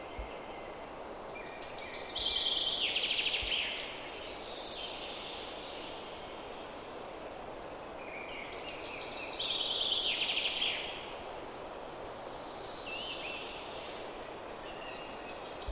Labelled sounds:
Hazel Grouse (Tetrastes bonasia)
- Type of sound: song
- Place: Hajnówka, hajnowski, podlaskie, Poland
- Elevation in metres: 170
- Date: 2017-04-03 07:30